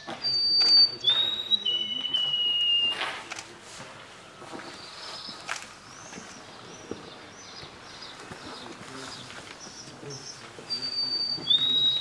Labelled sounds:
White-throated Sparrow (Zonotrichia albicollis)
- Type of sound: song